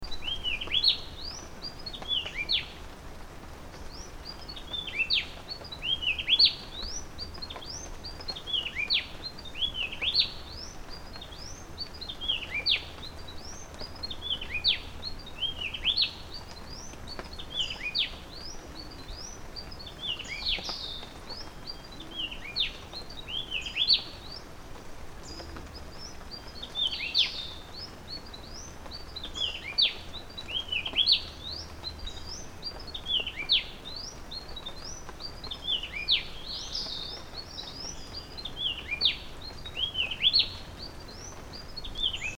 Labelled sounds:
Russet-capped Tesia (Tesia everetti)
- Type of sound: song
- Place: South of Ruteng, Flores, Indonesia
- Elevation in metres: 1800
- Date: 2012-08-13 14:40
- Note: Quite common in wetter evergreen montane forest. Same bird as on XC121503